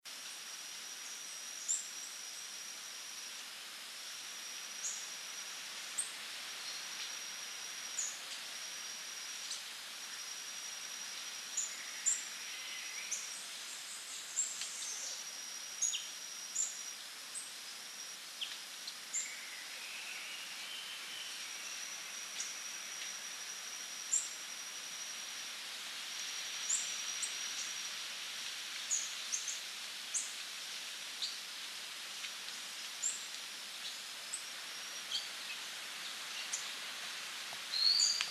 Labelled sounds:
Red-necked Tanager (Tangara cyanocephala)
- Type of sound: call
- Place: Estação Ecológica de Murici, Murici, Alagoas, Brazil
- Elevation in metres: 580
- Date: 2007-12-07 6:10
- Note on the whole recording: DCB 597-11